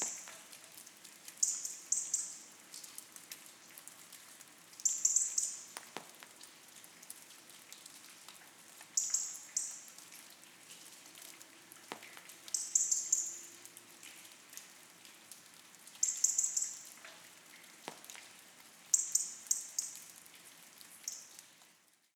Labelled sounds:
European Robin (Erithacus rubecula)
- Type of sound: call